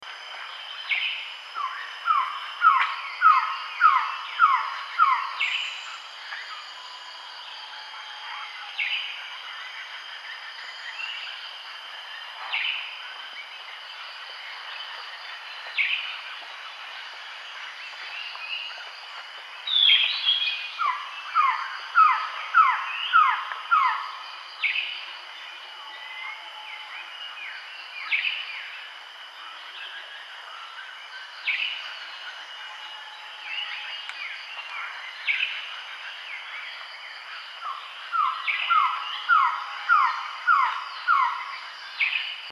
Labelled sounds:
Red-naped Trogon (Harpactes kasumba)
- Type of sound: song
- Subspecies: kasumba
- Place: Way Kambas NP, Lampung, Sumatra, Indonesia
- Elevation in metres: 30
- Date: 2016-07-12 07:26